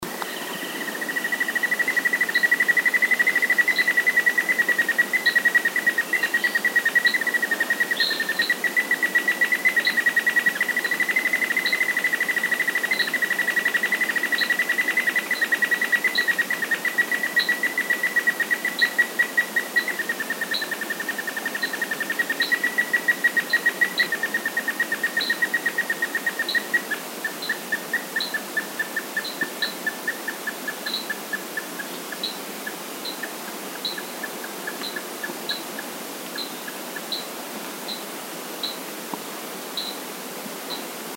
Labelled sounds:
Tyrannine Woodcreeper (Dendrocincla tyrannina)
- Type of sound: song
- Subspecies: tyrannina
- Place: ACP Abra Patricia-Alto Nieva, San Martín, Peru
- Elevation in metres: 2300
- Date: 2008-05-19 10:34